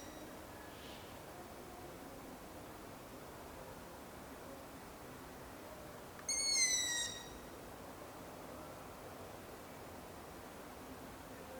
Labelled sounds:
Long-eared Owl (Asio otus)
- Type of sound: begging call